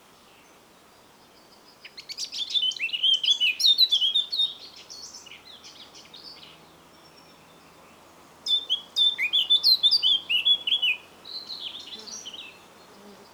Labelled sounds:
Eurasian Blackcap (Sylvia atricapilla)
- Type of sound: song
- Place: Gmina Rydzyna (near Robczysko), Leszno County, Greater Poland Voivodeship, Poland
- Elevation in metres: 90
- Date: 2023-05-14 12:09
- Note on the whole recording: Edge of mixed forest with dense underbrush adjacent to meadows. Windy. No edit